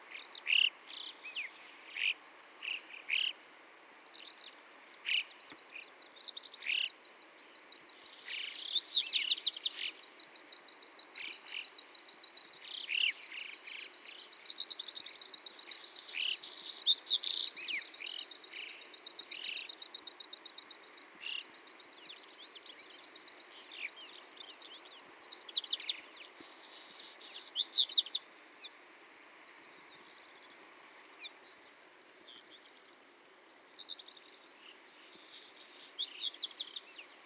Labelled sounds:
Alpine Chough (Pyrrhocorax graculus)
- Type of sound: flight call
- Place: Le Reposoir, Haute-Savoie, Auvergne-Rhône-Alpes, France
- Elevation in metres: 2100
- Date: 2020-06-08 7:00